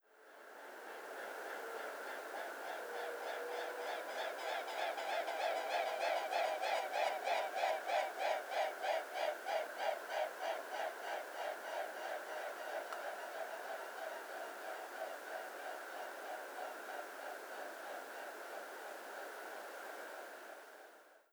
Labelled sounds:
Mute Swan (Cygnus olor)
- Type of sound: wingbeats
- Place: Tychy Hetmańska (near Tychy), Tychy, śląskie, Poland
- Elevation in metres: 260
- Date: 2019-10-25 23:47